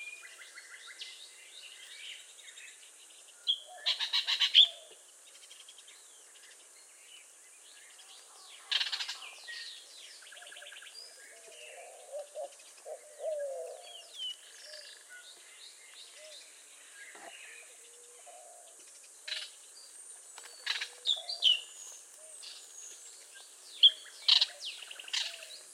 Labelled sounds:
Streak-backed Oriole (Icterus pustulatus)